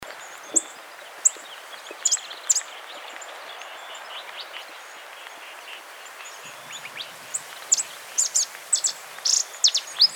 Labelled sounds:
Botteri's Sparrow (Peucaea botterii)
- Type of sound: song
- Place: Portal, Cochise County, Arizona, United States
- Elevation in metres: 1500
- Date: 2014-08-23 06:30
- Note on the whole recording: Natural song from a bird (same as in XC196550) perched about 1m up in small Prosopis in desert grassland